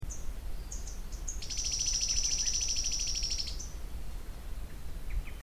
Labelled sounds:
Sharp-billed Treehunter (Heliobletus contaminatus)
- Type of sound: song
- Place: Gleba maior Reserva Biológica Estadual do Sassafrás, Doutor Pedrinho, Santa Catarina, Brazil
- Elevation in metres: 920
- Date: 2008-08-17